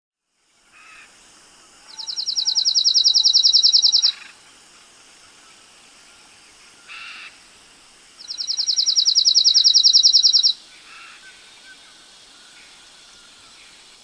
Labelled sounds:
Tooth-billed Wren (Odontorchilus cinereus)
- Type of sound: song
- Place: Cristalino Jungle Lodge, MT, Brazil
- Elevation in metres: 200
- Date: 2011-08-19 18:35